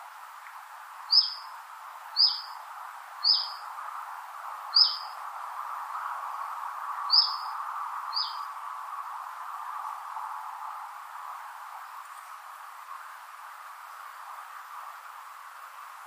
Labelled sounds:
Common Chiffchaff (Phylloscopus collybita)
- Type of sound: call